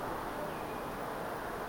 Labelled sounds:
Common Redshank (Tringa totanus)
- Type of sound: flight call, nocturnal flight call
- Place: Rochefort, Charente-Maritime, Nouvelle-Aquitaine, France
- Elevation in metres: 0
- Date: 2019-04-16 22:00
- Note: NFC, Nocturnal Migration, Flight Call